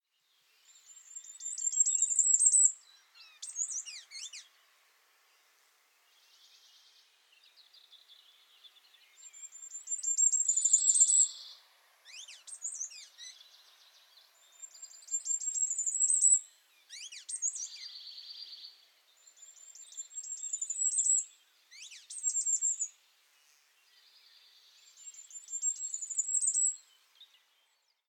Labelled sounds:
Common Firecrest (Regulus ignicapilla)
- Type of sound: subsong
- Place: Baix Camp (near Vilaplana), Tarragona, Catalunya, Spain
- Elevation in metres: 950
- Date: 2020-06-21 21:00